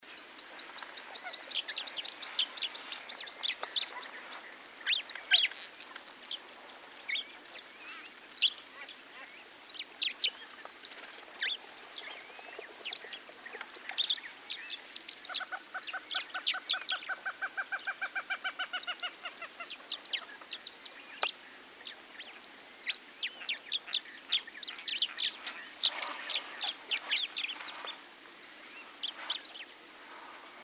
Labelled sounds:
Bright-rumped Yellow Finch (Sicalis uropigyalis)
- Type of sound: call
- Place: Mirador area N Ondores, Lago Junin, Junin dept., Peru
- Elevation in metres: 4200
- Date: 2012-06-14 06:55
- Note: Various calls given in flight and perched from a flock foraging around boulders and grass at mirador